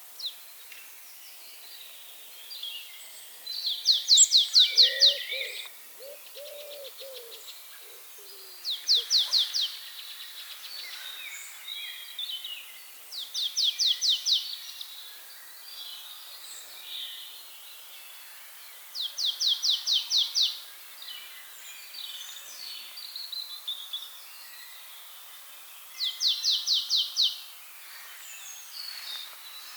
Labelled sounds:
Marsh Tit (Poecile palustris)
- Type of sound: song